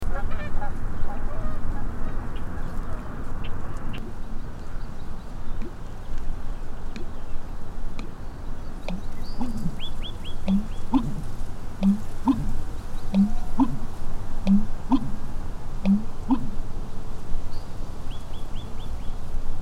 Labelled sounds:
American Bittern (Botaurus lentiginosus)
- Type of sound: song
- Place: Swan Lake, Victoria, Vancouver Island, BC, Canada
- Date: 2013-03-23 12:25